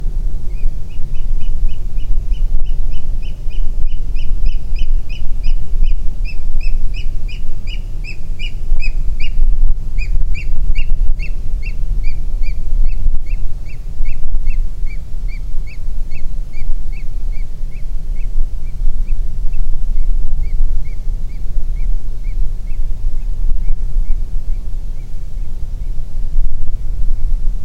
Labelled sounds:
Eurasian Oystercatcher (Haematopus ostralegus)
- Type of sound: nocturnal flight call
- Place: Guernsey, Torteval, France
- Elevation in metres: 70
- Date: 2020-09-07 00:00
- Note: Recording location adjacent to sea and cliff